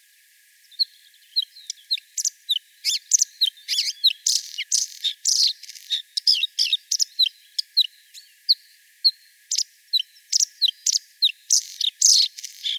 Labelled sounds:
Bluethroat (Luscinia svecica)
- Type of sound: song